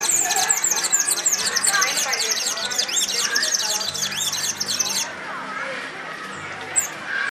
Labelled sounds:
Burnished-buff Tanager (Stilpnia cayana)
- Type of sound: song
- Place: São Lourenço, Minas Gerais, Brazil
- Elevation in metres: 900
- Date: 2011-09-18 17:00